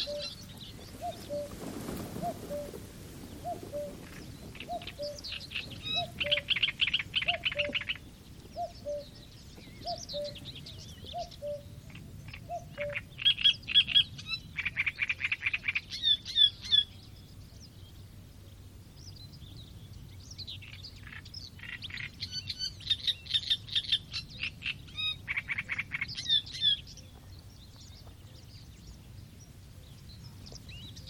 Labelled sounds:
Great Reed Warbler (Acrocephalus arundinaceus)
- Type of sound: song